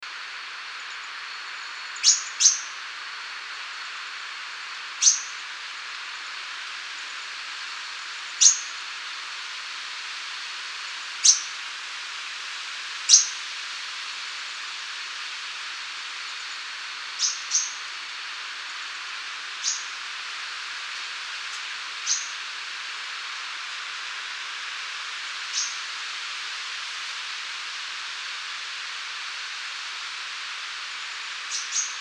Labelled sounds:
Fork-tailed Sunbird (Aethopyga christinae)
- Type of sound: call, song
- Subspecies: latouchii
- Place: Partridge trail, Bach Ma National Park, Vietnam
- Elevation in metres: 500
- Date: 2017-02-16 11:01
- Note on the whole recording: Ssp inferred from location